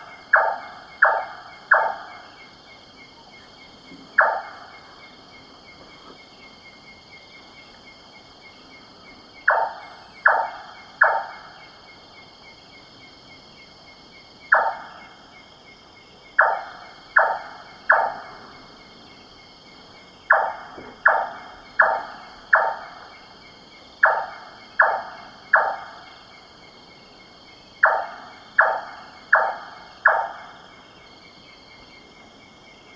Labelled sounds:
Large-tailed Nightjar (Caprimulgus macrurus)
- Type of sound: song